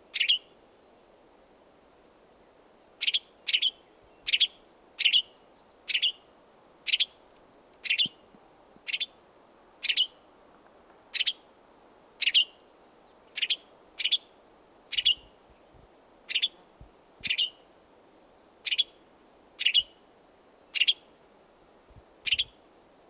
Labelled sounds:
Western Tanager (Piranga ludoviciana)
- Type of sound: call